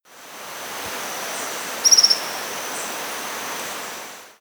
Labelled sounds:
Swallow-winged Puffbird (Chelidoptera tenebrosa)
- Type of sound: call, flight call
- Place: Roura, Montagne des Chevaux, French Guiana
- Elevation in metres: 110
- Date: 2020-01-01 10:30